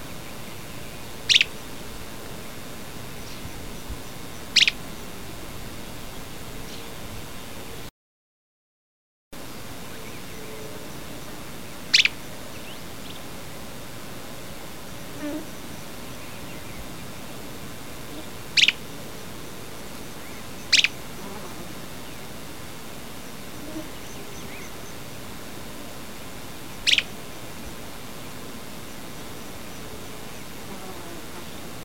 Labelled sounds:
Tawny-crowned Pygmy Tyrant (Euscarthmus meloryphus)
- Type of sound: call